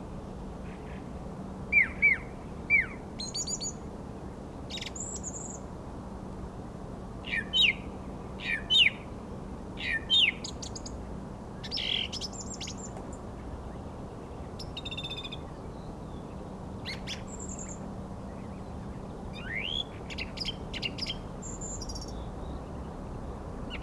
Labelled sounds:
Song Thrush (Turdus philomelos)
- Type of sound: song